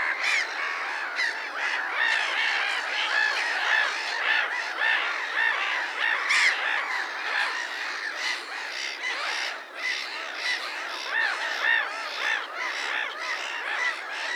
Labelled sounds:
Black-headed Gull (Chroicocephalus ridibundus)